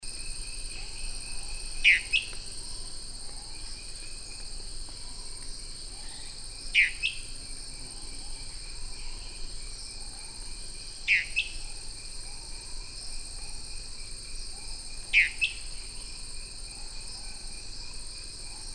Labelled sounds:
Dwarf Tyrant-Manakin (Tyranneutes stolzmanni)
- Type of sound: song
- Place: Rio Javarí, AM. Reserva Natural Palmarí, Brazil
- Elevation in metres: 80
- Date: 2003-09-21 08:35